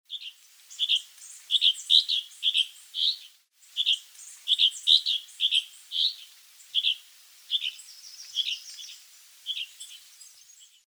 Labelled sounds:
Russet-crowned Warbler (Myiothlypis coronata)
- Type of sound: call
- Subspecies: orientalis
- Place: Napo: 'Cabañas San Isidro', 1-2 km SW Cosanga, Ecuador
- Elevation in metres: 2050
- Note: Moore et al. 2013: Bird Sounds of Ecuador DVD Partially looped